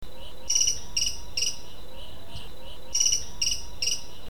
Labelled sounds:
Drab-breasted Bamboo Tyrant (Hemitriccus diops)
- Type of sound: call
- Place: Parque Estadual Mata dos Godoy, Londrina, Parana, Brazil
- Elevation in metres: 600
- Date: 2010-08-19 10:15